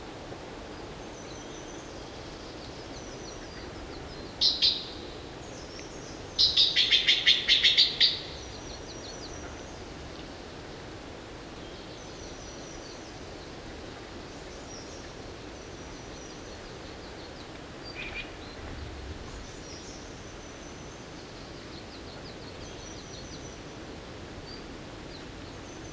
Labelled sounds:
Yellow-billed Blue Magpie (Urocissa flavirostris)
- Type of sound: call